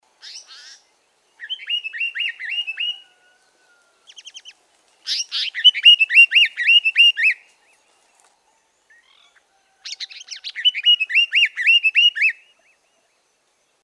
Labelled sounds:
African Paradise Flycatcher (Terpsiphone viridis)
- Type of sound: song
- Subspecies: plumbeiceps
- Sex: male
- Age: adult
- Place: Harare, Harare, Harare Province, Zimbabwe
- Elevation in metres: 1400
- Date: 1964-04-14 07:00